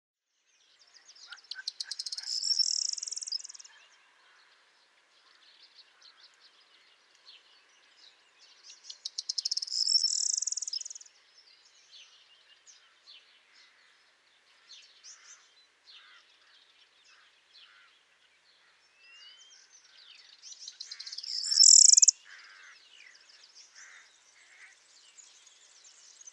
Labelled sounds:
Corn Bunting (Emberiza calandra)
- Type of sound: song
- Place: Arcos, Estremoz, Évora, Portugal
- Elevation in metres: 420
- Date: 2018-05-04 07:30